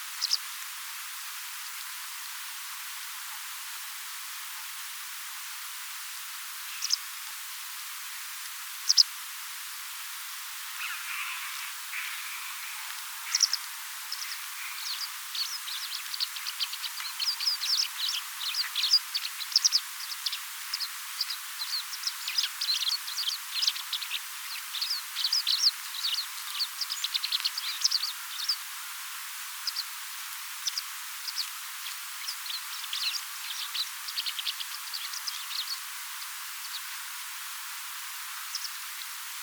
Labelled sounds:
White Wagtail (Motacilla alba)